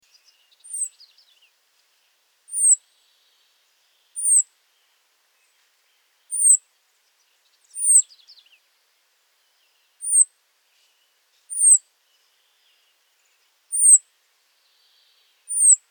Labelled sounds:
Great Inca Finch (Incaspiza pulchra)
- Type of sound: call
- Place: road to Huaylas, Ancash, Peru
- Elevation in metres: 2350
- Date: 2010-01-24 06:30